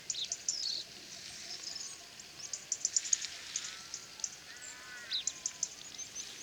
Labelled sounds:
Richard's Pipit (Anthus richardi)
- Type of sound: call, flight call
- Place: Mas Chauvet / ISTRES, France
- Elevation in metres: 30
- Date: 2021-11-21 10:00